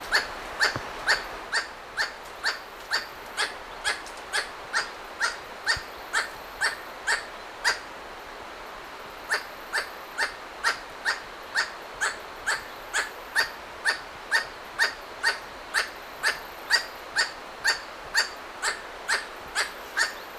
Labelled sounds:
Black-throated Toucanet (Aulacorhynchus atrogularis)
- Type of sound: call
- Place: near La Morada, Peru
- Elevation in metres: 1900
- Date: 2022-07-05 09:30